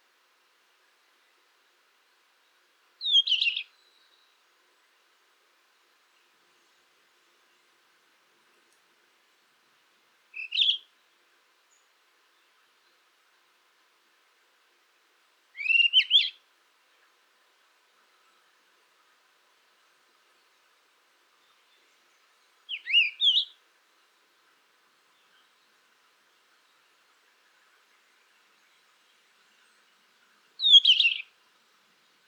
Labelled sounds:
Yellow-rumped Flycatcher (Ficedula zanthopygia)
- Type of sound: song